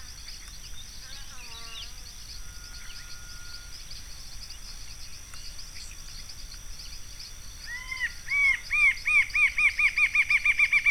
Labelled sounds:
Rufous-winged Antshrike (Thamnophilus torquatus)